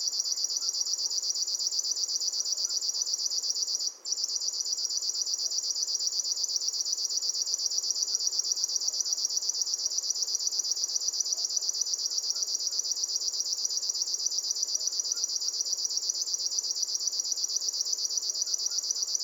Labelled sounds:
River Warbler (Locustella fluviatilis)
- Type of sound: song